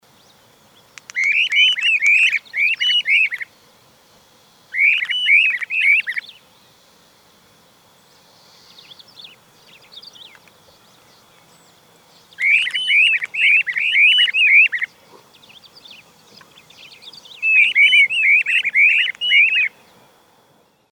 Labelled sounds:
Streamer-tailed Tyrant (Gubernetes yetapa)
- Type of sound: duet, song
- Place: Brazil Serra da Canastra. São José do Barreiro, Brazil
- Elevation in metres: 850
- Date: 2002-11-01 09:06